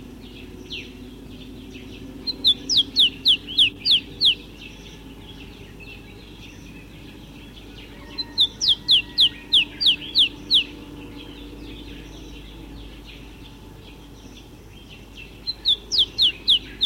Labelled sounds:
Splendid Sunbird (Cinnyris coccinigastrus)
- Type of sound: song